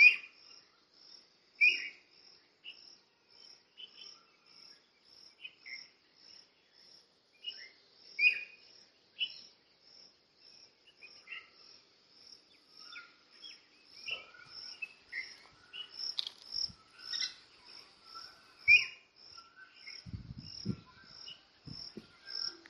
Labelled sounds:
Jacobin Cuckoo (Clamator jacobinus)
- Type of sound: song
- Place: Bordi Khurd, Dahod, Gujarat, India
- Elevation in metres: 220
- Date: 2017-07-10